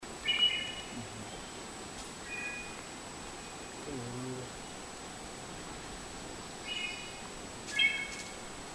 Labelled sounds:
Yellow-throated Nightingale-Thrush (Catharus dryas)
- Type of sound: song
- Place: Reserva de Vida Silvestre El Armado, Olancho, Honduras
- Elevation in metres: 1900
- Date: 2013-05-10 06:00